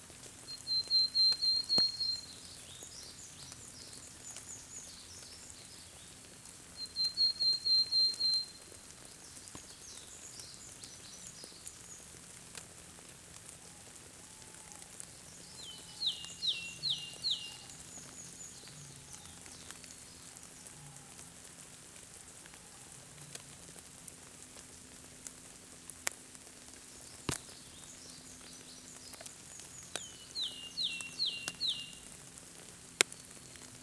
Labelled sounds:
Willow Tit (Poecile montanus)